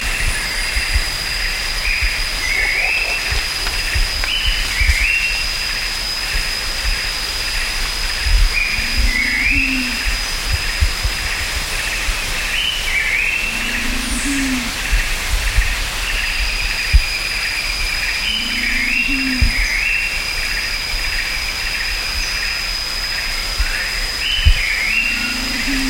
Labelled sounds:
Green Imperial Pigeon (Ducula aenea)
- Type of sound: song
- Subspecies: polia
- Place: Cijungkulon, Ujung Kulon, Pandeglang Regency, Banten, Indonesia
- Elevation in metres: 30
- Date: 1987-03-01 09:50